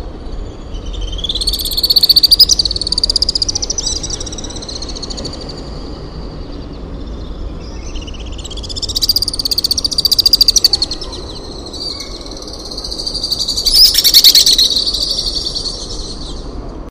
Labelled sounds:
Alpine Swift (Tachymarptis melba)
- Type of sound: flight call